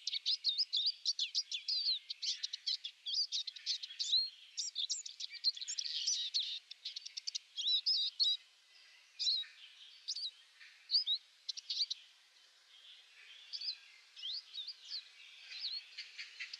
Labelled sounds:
Eurasian Siskin (Spinus spinus)
- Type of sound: song